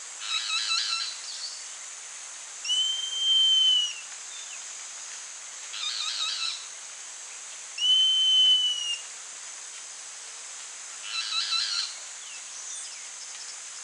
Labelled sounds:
Boat-billed Flycatcher (Megarynchus pitangua)
- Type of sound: song